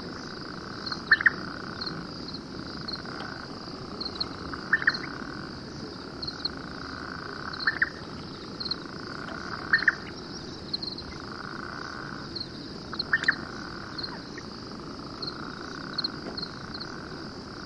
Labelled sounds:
Lichtenstein's Sandgrouse (Pterocles lichtensteinii)